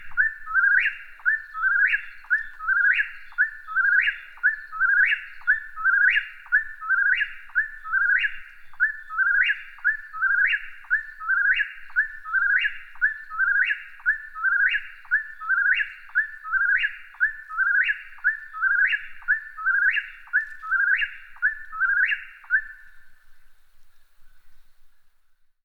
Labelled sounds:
Eastern Whip-poor-will (Antrostomus vociferus)
- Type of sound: song
- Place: Bear Hollow Mountain WMA, Franklin County, Tennessee, United States
- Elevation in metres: 537
- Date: 2008-05-17 20:30
- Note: After sunset, under a bright, full moon